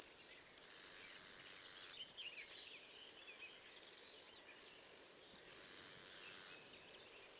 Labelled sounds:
Chinese Bush Warbler (Locustella tacsanowskia)
- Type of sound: song
- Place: Binder, Khentii, Mongolia
- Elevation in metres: 1200
- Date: 2018-06-27 21:00